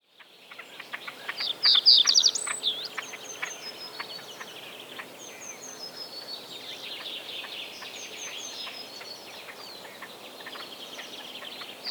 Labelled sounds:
Common Reed Bunting (Emberiza schoeniclus)
- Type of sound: call, excitement call, song
- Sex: male
- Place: Torpviken, Östersundom, Helsinki, Uusimaa, Finland
- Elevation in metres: 0
- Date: 2021-04-18 07:30
- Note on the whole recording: First song phrases, excitement calls and calls after 1'04''